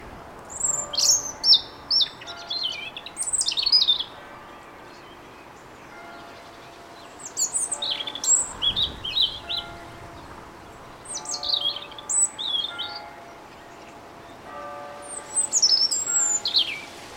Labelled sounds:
European Robin (Erithacus rubecula)
- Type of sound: song
- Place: Bernissart, Hainaut, Wallonie, Belgium
- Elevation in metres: 20
- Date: 2020-11-01 08:00
- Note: Garden Bird at 5mt Recording equipment: Telinga Pro 5 Mixpre 3 Not edited